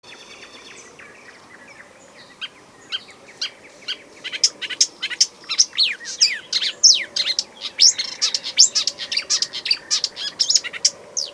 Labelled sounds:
Marsh Warbler (Acrocephalus palustris)
- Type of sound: song
- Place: Poretskiy rayon, Chuvashia, Russian Federation
- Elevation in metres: 80
- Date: 2016-05-17 01:00